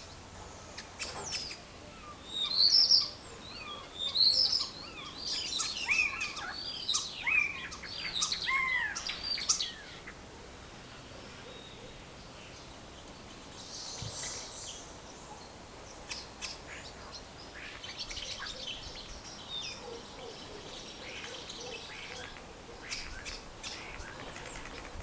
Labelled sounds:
Common Starling (Sturnus vulgaris)